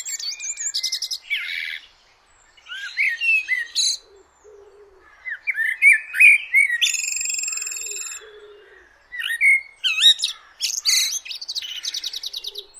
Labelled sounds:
Common Blackbird (Turdus merula)
- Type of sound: song